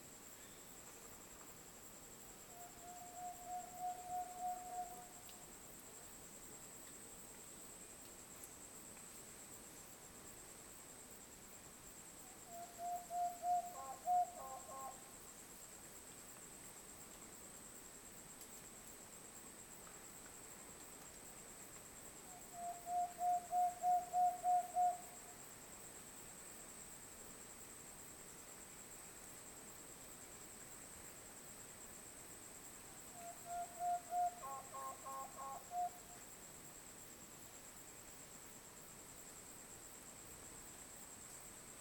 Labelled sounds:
Thrush-like Antpitta (Myrmothera campanisona)
- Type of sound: song